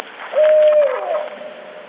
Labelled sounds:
Barred Owl (Strix varia)
- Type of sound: call
- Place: Palmetto State Park, Gonzales, Texas, United States
- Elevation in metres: 100
- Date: 2012-01-29 18:05
- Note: single call high pass filtered at 500hz